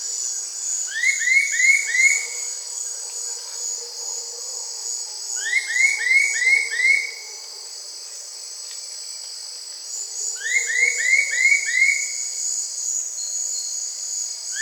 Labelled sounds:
Citron-bellied Attila (Attila citriniventris)
- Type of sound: call
- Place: Sani Lodge, Sucumbíos, Ecuador
- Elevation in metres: 240
- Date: 2019-06-07 10:00
- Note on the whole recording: same ind. as XC479520 after playback of it's own song